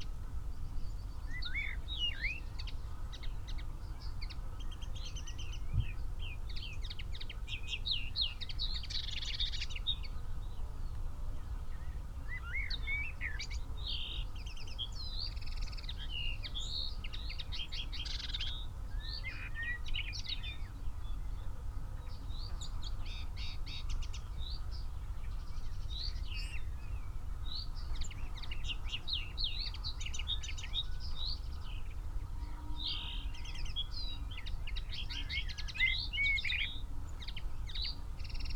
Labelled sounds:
Song Thrush (Turdus philomelos)
- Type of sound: song